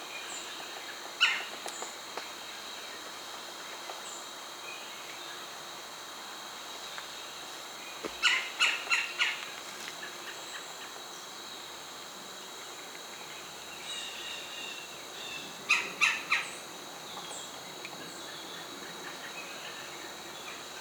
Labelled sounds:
Red-bellied Woodpecker (Melanerpes carolinus)
- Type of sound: call